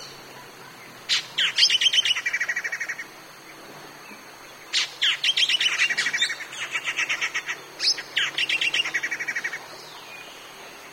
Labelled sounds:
Black-headed Saltator (Saltator atriceps)
- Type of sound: song